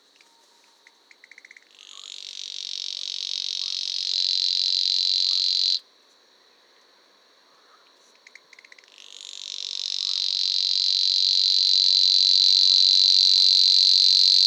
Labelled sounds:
Savi's Warbler (Locustella luscinioides)
- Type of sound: call, song
- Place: Gif-sur-Yvette, Essonne, Île-de-France, France
- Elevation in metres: 70
- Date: 2020-05-30 05:00